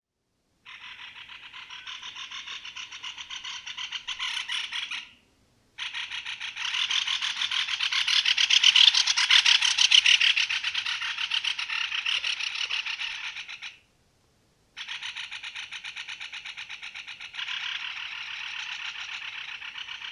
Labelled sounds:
Great Spotted Woodpecker (Dendrocopos major)
- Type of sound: alarm call
- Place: Vindeln, Vindeln Municipality, Västerbottens län, Sweden
- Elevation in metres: 170
- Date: 2024-02-18 12:00
- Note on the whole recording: SNR 60dB (ISO/ITU). Eurasian Pygmy Owl closeby